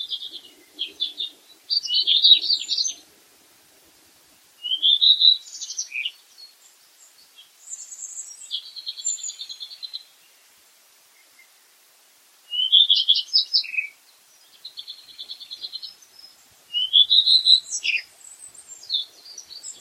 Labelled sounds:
Common Redstart (Phoenicurus phoenicurus)
- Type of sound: song